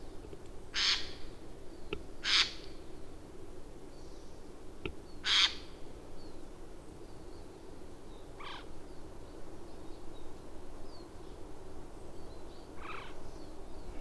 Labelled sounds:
Eurasian Jay (Garrulus glandarius)
- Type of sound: call
- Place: Nordanstig Municipality, Gavleborg County, Sweden
- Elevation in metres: 0
- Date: 2022-03-24 10:20